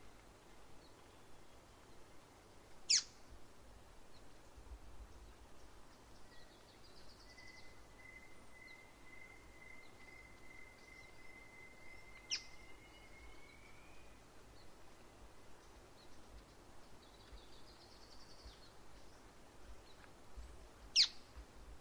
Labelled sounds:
Ash-colored Tapaculo (Myornis senilis)